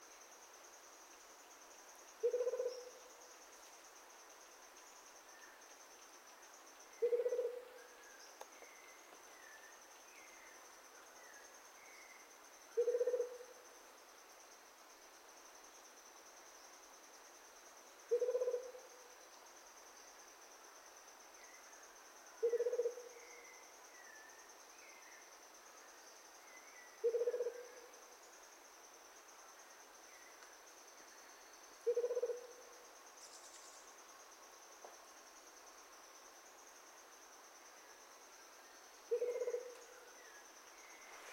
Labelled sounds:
Rufous-capped Motmot (Baryphthengus ruficapillus)
- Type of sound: song
- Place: Nova Veneza, Santa Catarina, Brazil
- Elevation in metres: 260
- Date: 2016-09-21 18:30